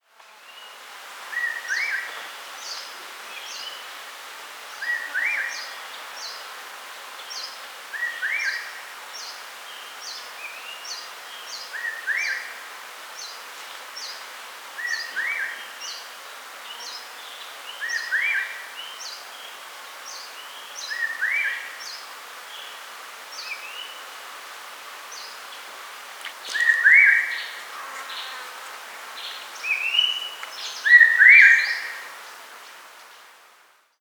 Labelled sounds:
Large Hawk-Cuckoo (Hierococcyx sparverioides)
- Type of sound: song
- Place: Huay Laeng Royal Project, Wiang Kaen District, Chiang Rai, Thailand
- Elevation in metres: 1100
- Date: 2023-01-14 16:52